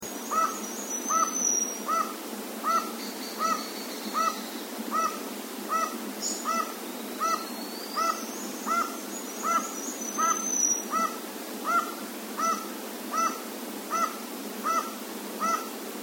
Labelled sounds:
Chestnut-tipped Toucanet (Aulacorhynchus derbianus)
- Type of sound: song
- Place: Old rd Cochabamba - V. Tunari, Camp 3; Carrasco NP, Cochabamba, Bolivia
- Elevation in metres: 1500
- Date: 1996-07-17 7:12